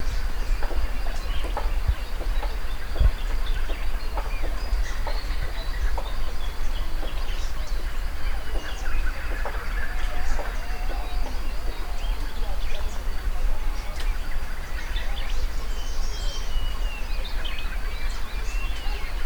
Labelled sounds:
Grey-striped Spurfowl (Pternistis griseostriatus)
- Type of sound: call
- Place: Kumbira - Conda area (ANGOLA BIRDING ROUTE), Angola
- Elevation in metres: 900
- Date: 2021-08-28 08:20
- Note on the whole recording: "Chek" calls